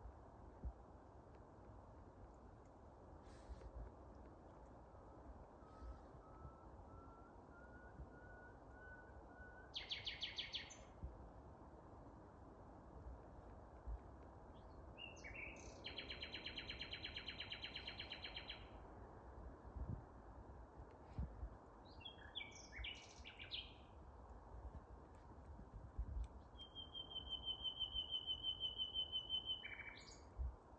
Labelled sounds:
Common Nightingale (Luscinia megarhynchos)
- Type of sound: song